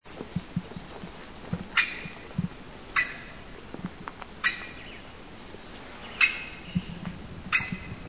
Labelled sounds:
Russet-backed Oropendola (Psarocolius angustifrons)
- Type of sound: call
- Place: Apa Apa forest, near Chulumani, Bolivia